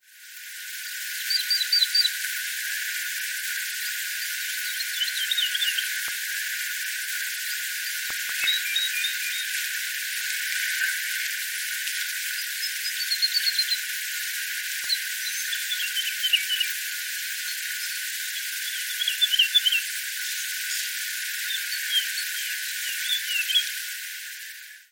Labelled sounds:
Woodlark (Lullula arborea)
- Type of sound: song
- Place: Mölndal, Gothenburg Municipality, Västra Götaland County, Sweden
- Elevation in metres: 100
- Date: 2024-03-13 07:30
- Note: high-pass filter 1500 Hz 12 dB noise reduction